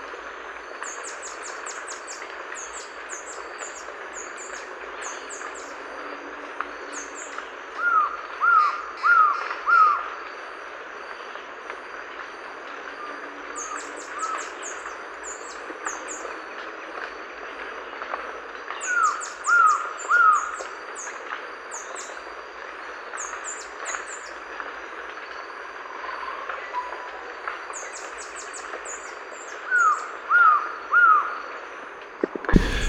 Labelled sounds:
Black-throated Trogon (Trogon rufus)
- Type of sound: song